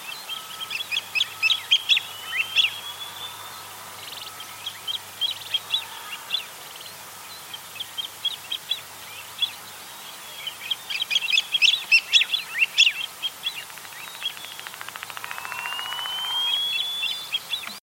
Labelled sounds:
Grey-winged Francolin (Scleroptila afra)
- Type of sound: call